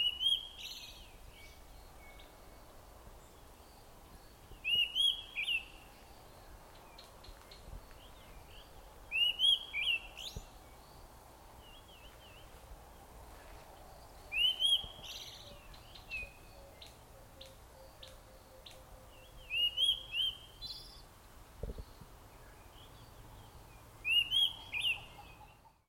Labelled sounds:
Kurrichane Thrush (Turdus libonyana)
- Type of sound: song